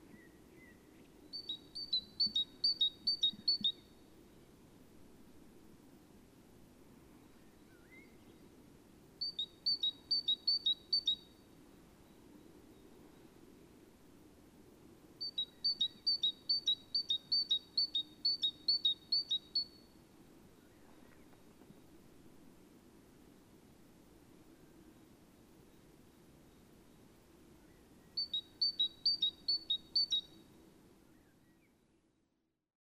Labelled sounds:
Great Tit (Parus major)
- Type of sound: song